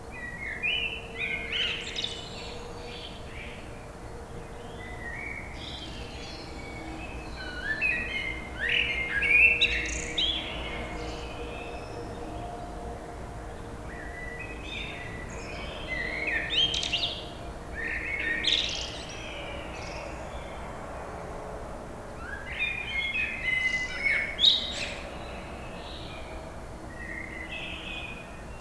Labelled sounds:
Common Blackbird (Turdus merula)
- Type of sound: song
- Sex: male
- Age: adult
- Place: Aichtal, Stuttgart, Baden-Württemberg, Germany
- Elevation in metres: 380
- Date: 2023-03-20 05:28
- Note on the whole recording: Recording not edited